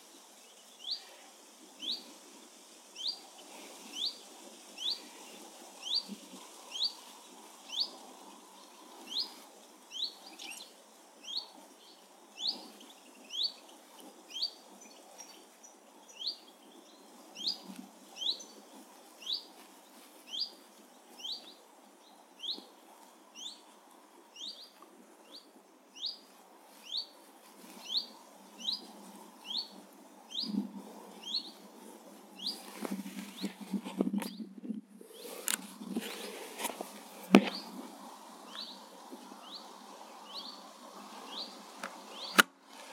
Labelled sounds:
Common Chiffchaff (Phylloscopus collybita)
- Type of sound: call